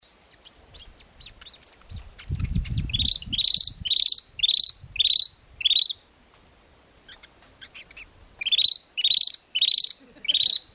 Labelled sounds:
Mouse-colored Thistletail (Asthenes griseomurina)
- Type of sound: alarm call
- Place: Bosque Protector Cooperativa Jima, Gualaquiza, Morona Santiago, Ecuador
- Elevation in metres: 3000
- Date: 2013-04-17 18:00
- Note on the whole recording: Esta grabación corresponde al mismo individuo de las grabaciones XC133352 y XC133353